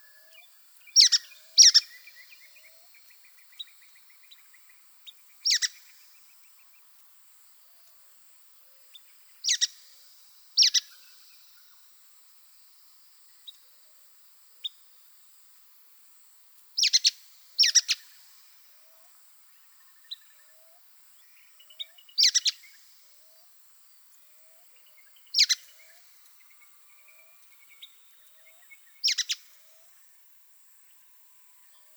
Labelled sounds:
Brown-headed Nuthatch (Sitta pusilla)